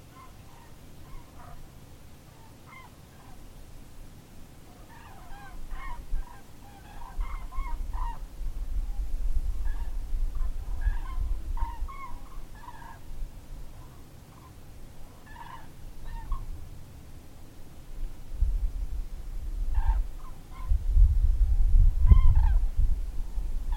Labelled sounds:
Common Crane (Grus grus)
- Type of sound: nocturnal flight call